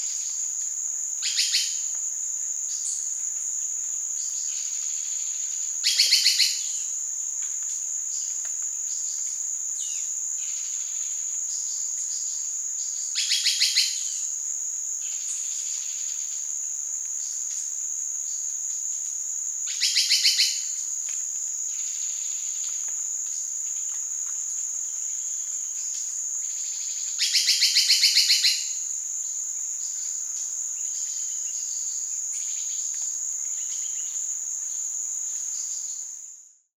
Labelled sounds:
Tschudi's Woodcreeper (Xiphorhynchus chunchotambo)
- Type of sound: song